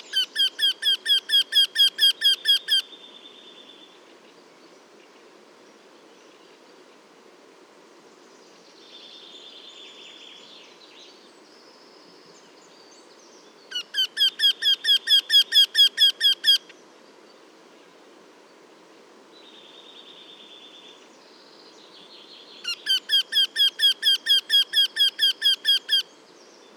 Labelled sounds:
Eurasian Wryneck (Jynx torquilla)
- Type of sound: song